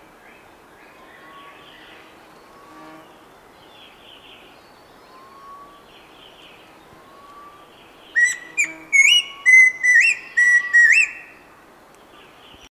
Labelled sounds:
Spotted Laughingthrush (Ianthocincla ocellata)
- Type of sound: song